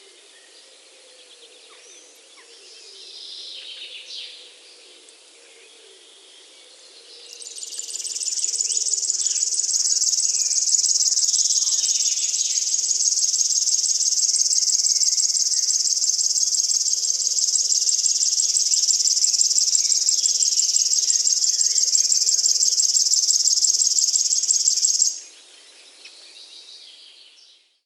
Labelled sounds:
River Warbler (Locustella fluviatilis)
- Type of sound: song